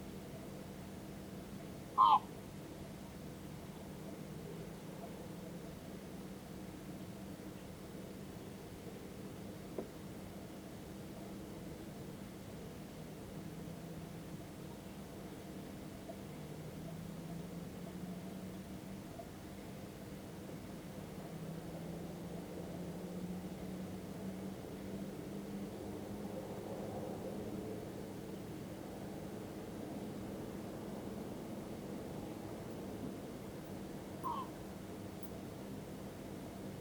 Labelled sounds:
Eurasian Bittern (Botaurus stellaris)
- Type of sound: call, flight call, nocturnal flight call
- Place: Great Britain (near Meppershall), Central Bedfordshire, England, United Kingdom
- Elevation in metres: 70
- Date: 2019-08-02 00:58
- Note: Recorder left running all night